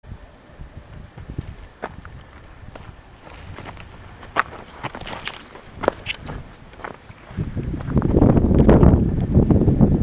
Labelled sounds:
Scarlet-collared Flowerpecker (Dicaeum retrocinctum)
- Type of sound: song
- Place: Puerto Galera, Oriental Mindoro, MIMAROPA, Philippines
- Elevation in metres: 340
- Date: 2016-10-25 08:00